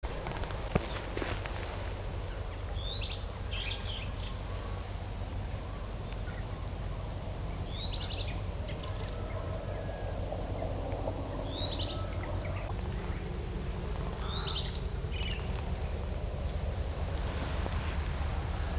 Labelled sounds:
Common Redstart (Phoenicurus phoenicurus)
- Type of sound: song
- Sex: male
- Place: Khromtau District, Aktobe, Kazakhstan
- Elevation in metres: 260
- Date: 2014-04-28 09:00